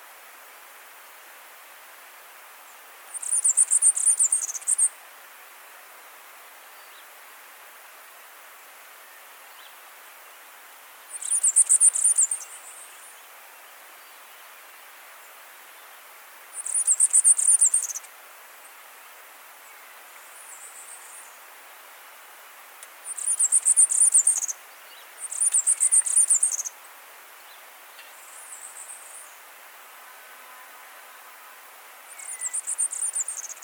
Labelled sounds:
Slaty Finch (Haplospiza rustica)
- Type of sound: song